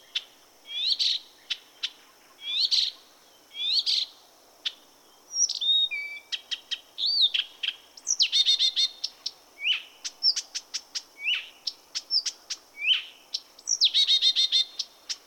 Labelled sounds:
Blyth's Reed Warbler (Acrocephalus dumetorum)